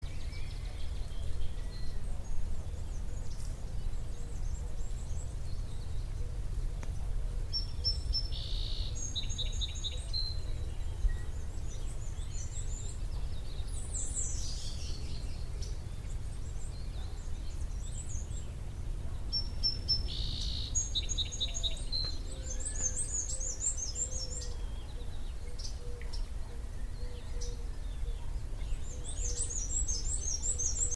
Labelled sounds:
Black-and-white Warbler (Mniotilta varia)
- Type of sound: song
- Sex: male
- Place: Tres Rios Overbank Wetlands, Maricopa County, Arizona, United States
- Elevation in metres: 300
- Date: 2019-04-07 10:00
- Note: recording was trimmed. Cottonwood/willow habitat; the bird was about 50 ft away foraging at mid and upper levels along the trunk and limbs of trees. Male plumaged bird with partial black throat; possibly first year? Clear sunny conditions, about 75-80 degrees